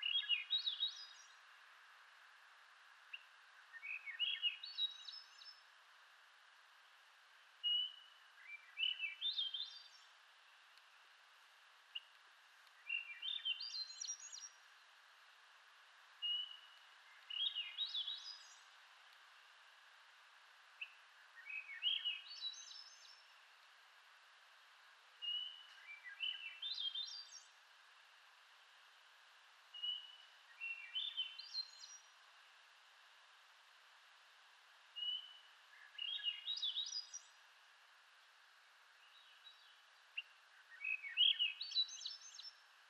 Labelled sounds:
Swainson's Thrush (Catharus ustulatus)